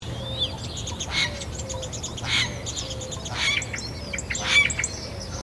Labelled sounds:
Common Starling (Sturnus vulgaris)
- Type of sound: imitation, song
- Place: Driel, Overbetuwe, Gelderland, Netherlands
- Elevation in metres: 10
- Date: 2020-04-11 06:00
- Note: grey heron mimicry